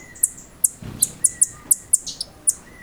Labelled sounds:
Chestnut-breasted Coronet (Boissonneaua matthewsii)
- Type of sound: call
- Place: Cabañas San Isidro, Cosanga, Quijos, Napo, Ecuador
- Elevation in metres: 2100
- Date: 2023-02-21 07:00